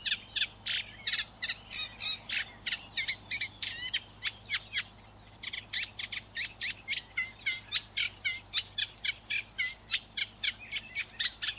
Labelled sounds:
Eurasian Reed Warbler (Acrocephalus scirpaceus)
- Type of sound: song